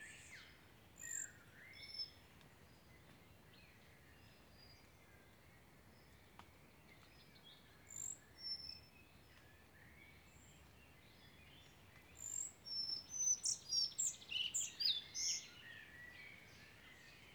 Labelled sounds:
Collared Flycatcher (Ficedula albicollis)